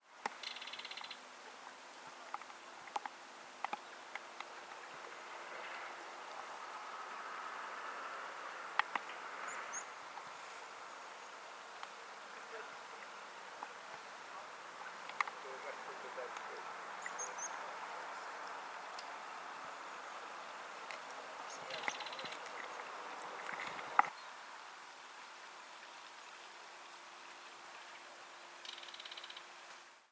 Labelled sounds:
Belted Kingfisher (Megaceryle alcyon)
- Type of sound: call
- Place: Oakmount, County Cork, Ireland
- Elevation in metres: 10
- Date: 2020-12-01 12:58
- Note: Calls from a vagrant Belted Kingfisher on the creek near Puxley Castle. Some small chunks edited out due to interference in between the separate calls, also some amplification applied and high pass filter under 1kHz